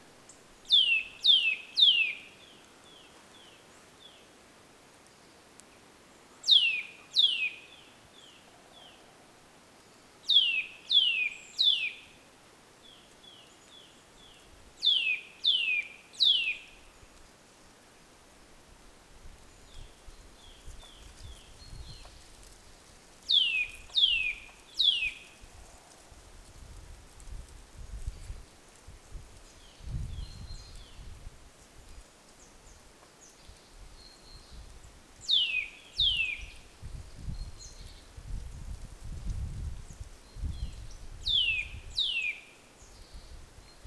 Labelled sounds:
Eurasian Nuthatch (Sitta europaea)
- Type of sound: song
- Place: Bódvaszilas, Edelény District, Borsod-Abaúj-Zemplén, Hungary
- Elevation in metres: 380
- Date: 2012-03-16 11:30